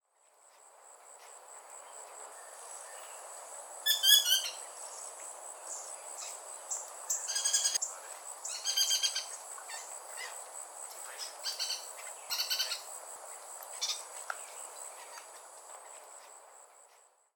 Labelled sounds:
Rufous Woodpecker (Micropternus brachyurus)
- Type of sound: call
- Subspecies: badius
- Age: adult
- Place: Taman Botani Shah Alam, Selangor, Malaysia
- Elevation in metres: 50
- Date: 2023-03-31 10:00